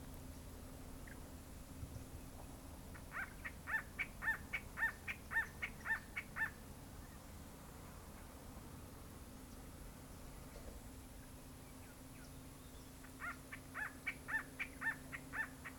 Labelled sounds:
Rio Branco Antbird (Cercomacra carbonaria)
- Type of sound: song
- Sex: male
- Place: left bank of Rio Uraricuera, just east of BR-174, Roraima, Brazil
- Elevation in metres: 80
- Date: 2013-02-04 07:28
- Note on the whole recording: Distance to mic. 5m. Natural song of male from near ground, different individual to XC122695